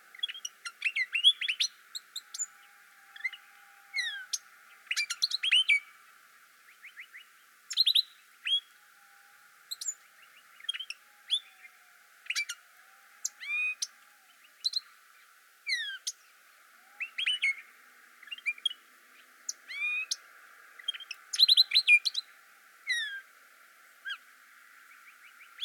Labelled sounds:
Arabian Golden-winged Grosbeak (Rhynchostruthus percivali)
- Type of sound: song